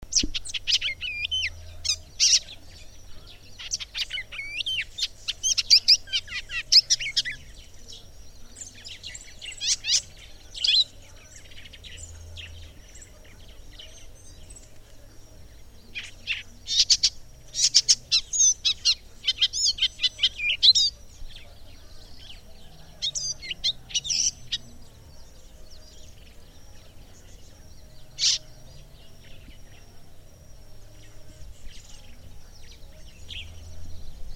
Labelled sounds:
Icterine Warbler (Hippolais icterina)
- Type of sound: song
- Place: Bugisi, Shinyanga region, Tanzania
- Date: 2008-02-17
- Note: Different individual from other Hippolais recorded at this location